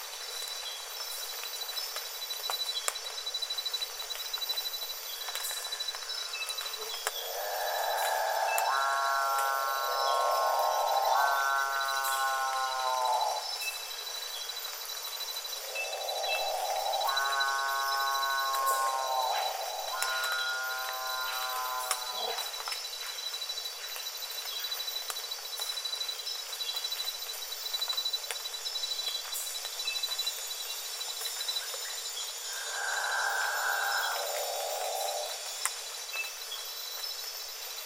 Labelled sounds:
Capuchinbird (Perissocephalus tricolor)
- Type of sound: song